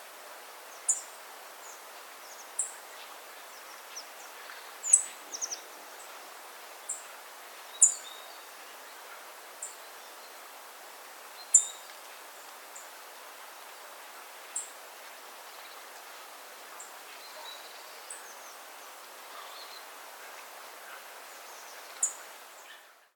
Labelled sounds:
Song Thrush (Turdus philomelos)
- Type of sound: call